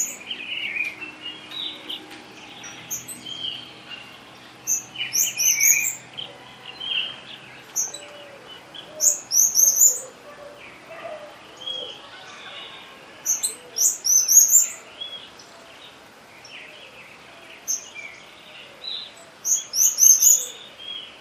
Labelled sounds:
Crowned Slaty Flycatcher (Griseotyrannus aurantioatrocristatus)
- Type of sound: song